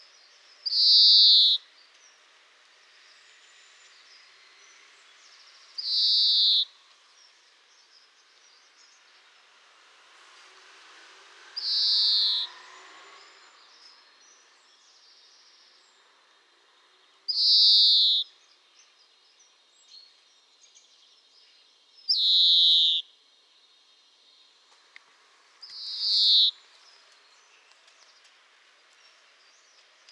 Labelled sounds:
European Greenfinch (Chloris chloris)
- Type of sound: song
- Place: Ville-d'Avray, Hauts-de-Seine, Île-de-France, France
- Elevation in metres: 130
- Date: 2020-03-24 06:30